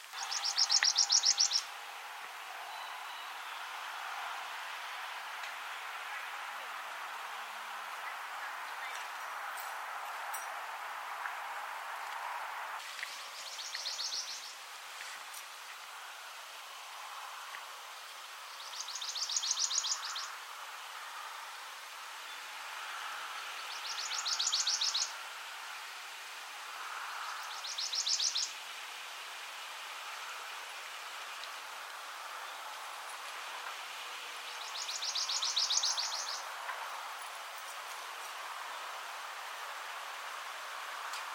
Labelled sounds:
Palm Warbler (Setophaga palmarum)
- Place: BENNETT MEADOWS, NORTHFIELD, MA, United States
- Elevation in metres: 500
- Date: 2011-04-11